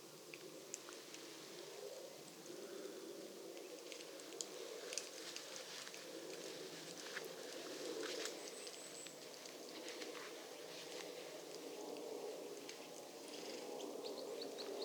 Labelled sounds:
Red Crossbill (Loxia curvirostra)